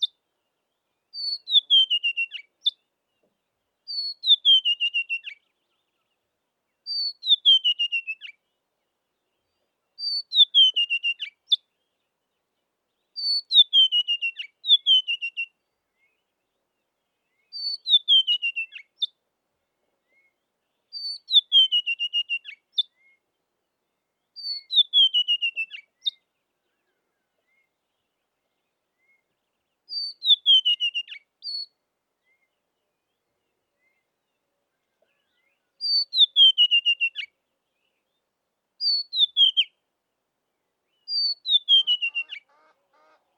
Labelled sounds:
White-browed Scrub Robin (Cercotrichas leucophrys)
- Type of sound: song